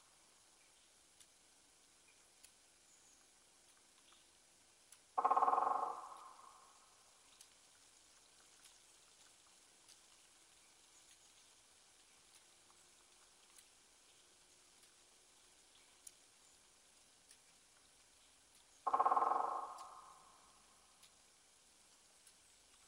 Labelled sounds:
Great Spotted Woodpecker (Dendrocopos major)